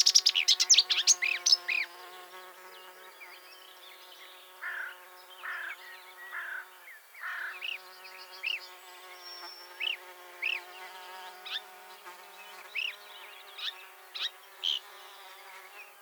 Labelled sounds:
Marsh Warbler (Acrocephalus palustris)